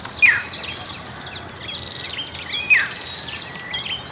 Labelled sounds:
Striated Heron (Butorides striata)
- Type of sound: flight call
- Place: Peninsular Malaysia (near Kuala Selangor), Selangor, Malaysia
- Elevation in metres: 10
- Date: 1984-04-22 09:15
- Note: One flying over canal at edge of mangroves